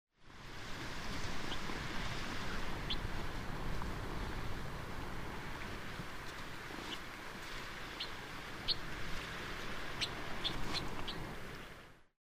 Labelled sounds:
Madagascar Plover (Charadrius thoracicus)
- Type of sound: call
- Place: Ampitsopitsoka, Mahajanga, Madagascar
- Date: 2012-10-12 12:00